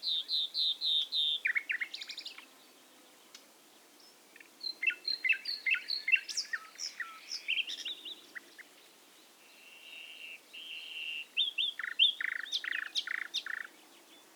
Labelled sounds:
Common Nightingale (Luscinia megarhynchos)
- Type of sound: song